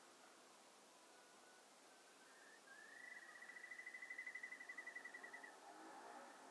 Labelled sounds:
Eurasian Whimbrel (Numenius phaeopus)
- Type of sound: nocturnal flight call, song
- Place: Knott End-on-Sea, Fylde, Lancashire, England, United Kingdom
- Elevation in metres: 0
- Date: 2018-05-13 23:32